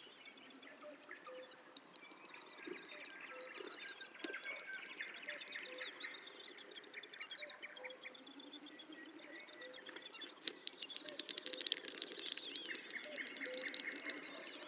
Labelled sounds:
Great Snipe (Gallinago media)
- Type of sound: song